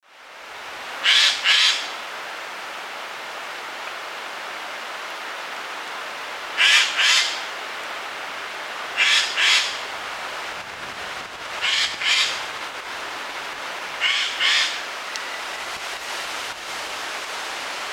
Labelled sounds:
Eurasian Jay (Garrulus glandarius)
- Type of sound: song
- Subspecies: leucotis
- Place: Sabsadao Station, Thablan National Park, Thailand
- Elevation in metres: 280
- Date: 2014-07-03 09:30